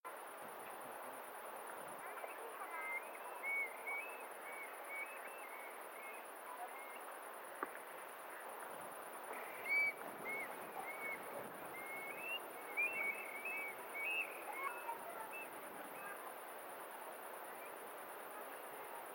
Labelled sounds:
Eurasian Stone-curlew (Burhinus oedicnemus)
- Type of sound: call, song
- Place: Lion-en-Sullias, Loiret, Centre, France
- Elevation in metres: 140
- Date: 2015-08-23 22:31